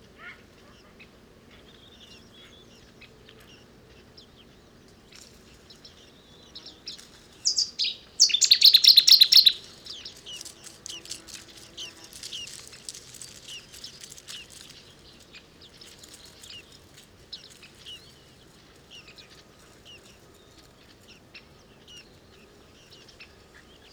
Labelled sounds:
Bearded Reedling (Panurus biarmicus)